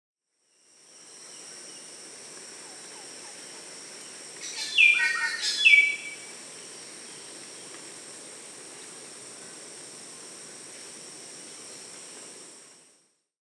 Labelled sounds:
Spangled Drongo (Dicrurus bracteatus)
- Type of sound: song
- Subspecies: carbonarius
- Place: near Malagufuk, Klasow Valley, Sorong, Papua Barat, Indonesia
- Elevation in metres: 100
- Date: 2019-08-21 09:30